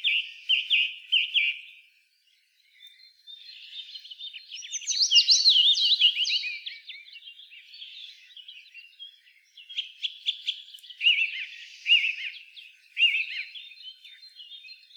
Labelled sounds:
Willow Warbler (Phylloscopus trochilus)
- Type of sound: song